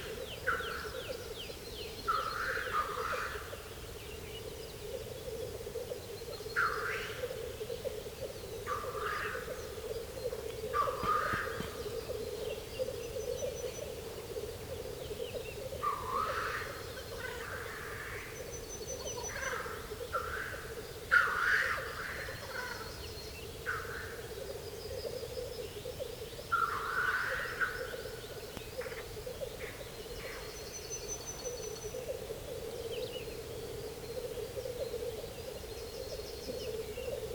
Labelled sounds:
Black Grouse (Lyrurus tetrix)
- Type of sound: song